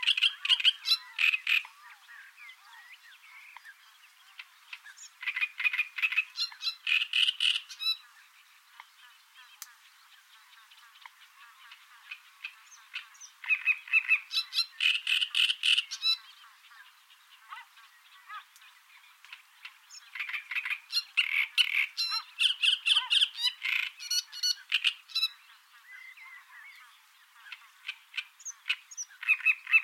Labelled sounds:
Great Reed Warbler (Acrocephalus arundinaceus)
- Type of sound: song